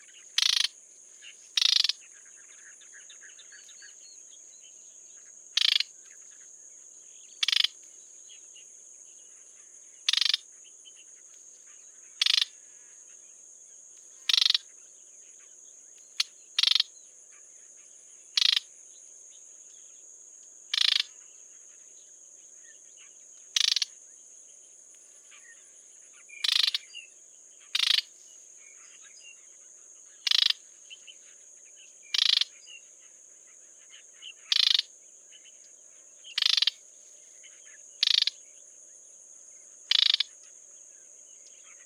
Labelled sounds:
Oriental Reed Warbler (Acrocephalus orientalis)
- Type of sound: call
- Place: Mai Po Nature Reserve, Hong Kong, China
- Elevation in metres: 5
- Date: 2021-09-30 07:30